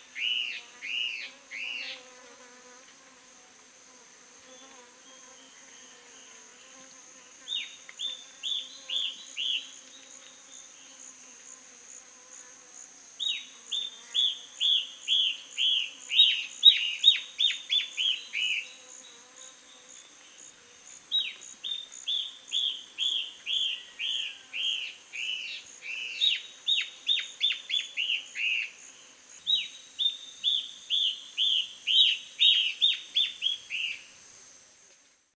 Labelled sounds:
Yellow-browed Antbird (Hypocnemis hypoxantha)